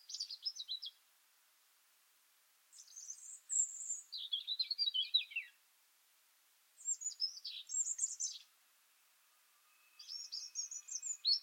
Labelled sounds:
European Robin (Erithacus rubecula)
- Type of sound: song